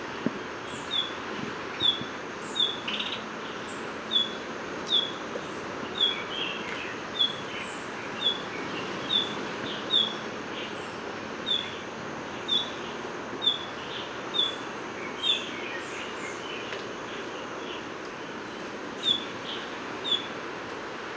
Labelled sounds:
Narcissus Flycatcher (Ficedula narcissina)
- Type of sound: call
- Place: Dongyin Nursery, Taiwan
- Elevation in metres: 20
- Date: 2021-04-17 06:30